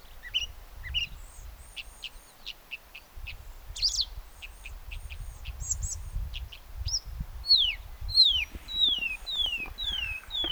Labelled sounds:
Kalahari Scrub Robin (Cercotrichas paena)